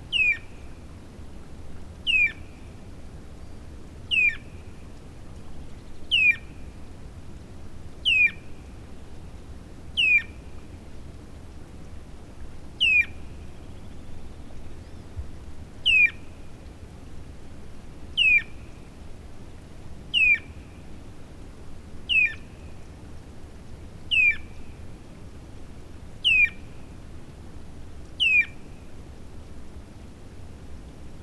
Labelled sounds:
Tawny Antpitta (Grallaria quitensis)
- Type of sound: song